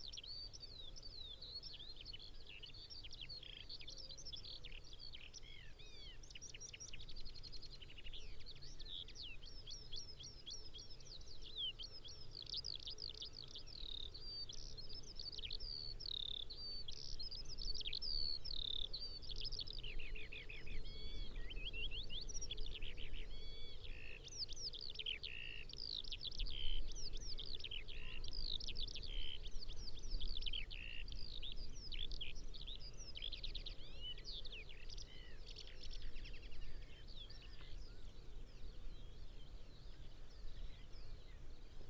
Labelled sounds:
Eurasian Skylark (Alauda arvensis)
- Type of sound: song